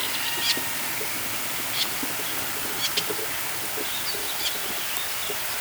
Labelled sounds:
Common Whitethroat (Curruca communis)
- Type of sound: begging call
- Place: Kandiküla, Tartu City, Tartu maakond, Estonia
- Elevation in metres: 60
- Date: 2020-07-05 05:00